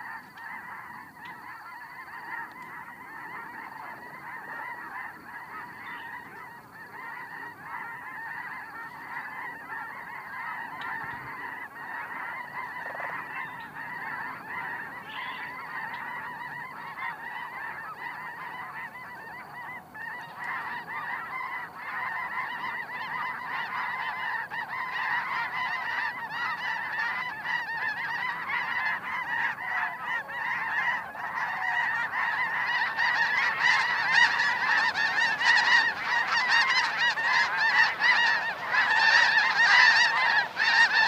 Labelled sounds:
Snow Goose (Anser caerulescens)
- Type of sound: flight call